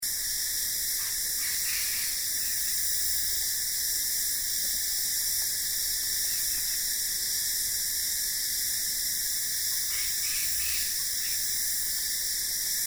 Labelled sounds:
Northern Golden Bulbul (Hypsipetes longirostris)
- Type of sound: call
- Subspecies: harterti
- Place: north of Kawalu, Peleng (site 1), Indonesia
- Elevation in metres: 50
- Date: 2011-06-25 09:00